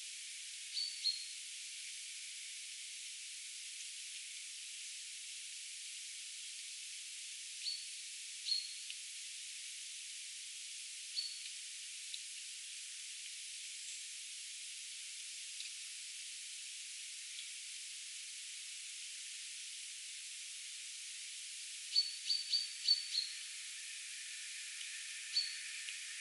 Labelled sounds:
Common Chaffinch (Fringilla coelebs)
- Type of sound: 'pink'